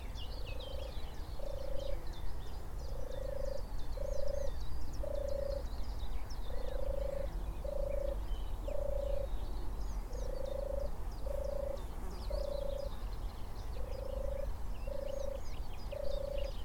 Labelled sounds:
European Turtle Dove (Streptopelia turtur)
- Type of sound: call, song
- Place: Great Britain (near Snettisham), Norfolk, England, United Kingdom
- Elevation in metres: 0
- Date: 2021-06-01 08:30